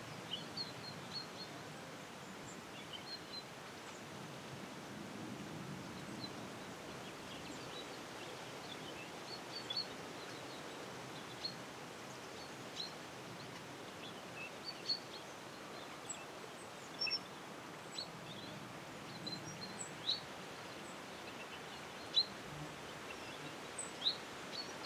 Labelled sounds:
Great Tit (Parus major)
- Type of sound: call